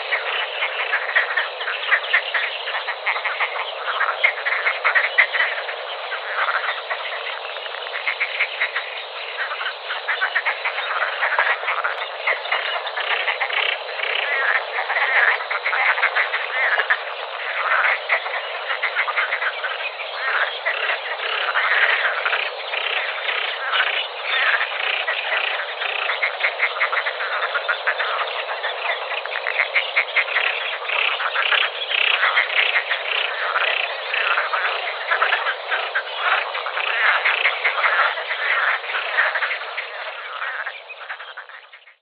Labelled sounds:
Ferruginous Duck (Aythya nyroca)
- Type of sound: call